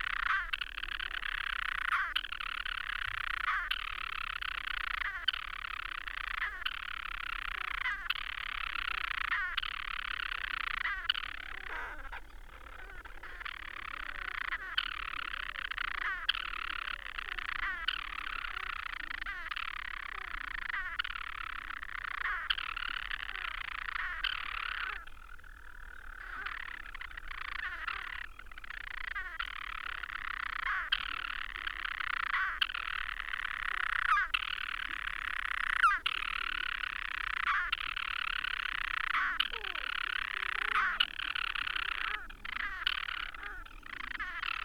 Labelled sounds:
European Storm Petrel (Hydrobates pelagicus)
- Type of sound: song